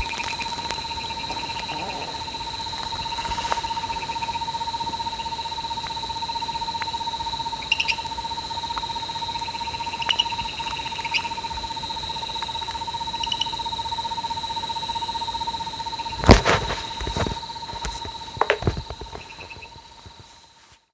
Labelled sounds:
Buff-fronted Owl (Aegolius harrisii)
- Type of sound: song